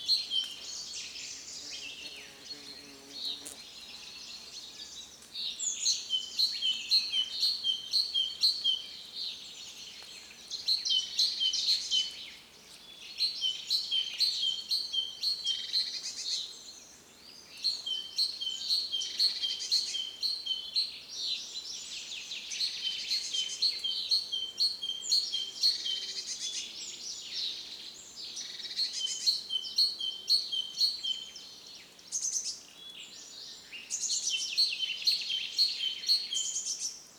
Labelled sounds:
Great Tit (Parus major)
- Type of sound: song